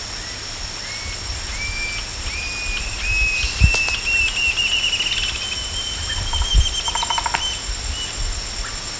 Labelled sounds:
Bluish-fronted Jacamar (Galbula cyanescens)
- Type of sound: song
- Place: Cocha Cashu Biological Station, Manu National Park, Peru
- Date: 2001-08-18
- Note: two individuals overlapping their songs; RB piculet in background. Habitat: Evergreen lowland forest, Flood plain forest. Ref: CC3A228